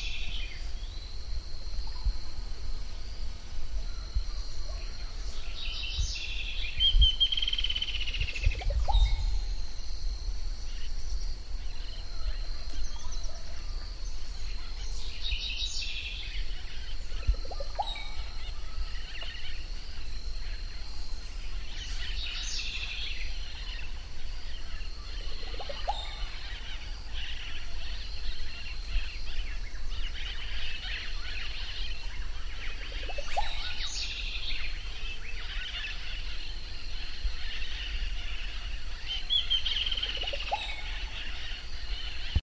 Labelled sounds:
Creamy-bellied Antwren (Herpsilochmus motacilloides)
- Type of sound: song